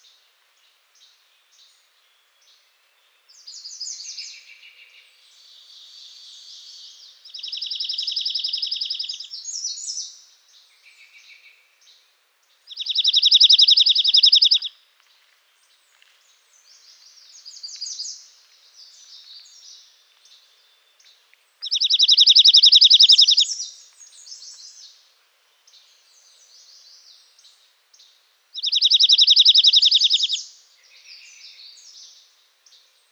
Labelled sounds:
Dark-eyed Junco (Junco hyemalis)
- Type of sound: song